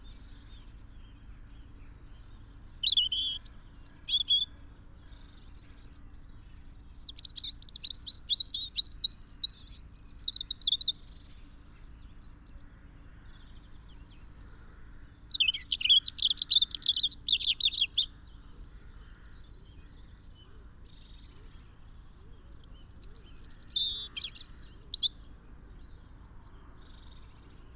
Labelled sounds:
European Robin (Erithacus rubecula)
- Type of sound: song